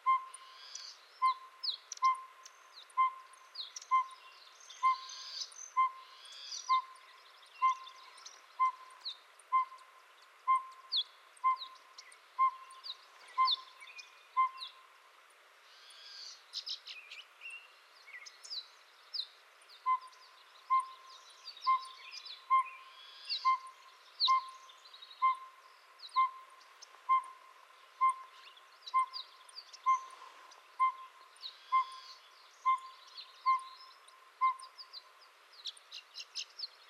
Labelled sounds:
Northern Pygmy Owl (Glaucidium californicum)
- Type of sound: song